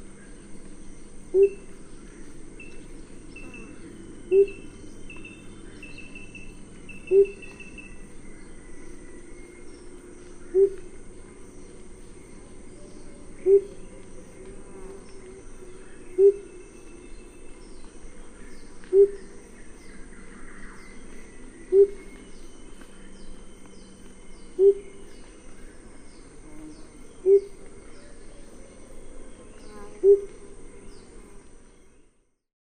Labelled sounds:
Yellow-billed Barbet (Trachyphonus purpuratus)
- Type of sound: song